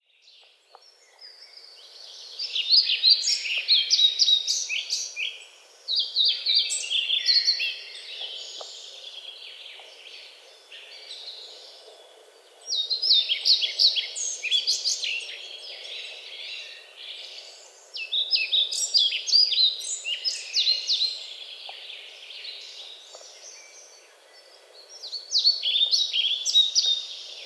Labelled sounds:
European Pied Flycatcher (Ficedula hypoleuca)
- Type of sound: song
- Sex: male
- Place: Suvisaaristo, Espoo, Uusimaa, Finland
- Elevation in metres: 10
- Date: 2017-06-06 08:40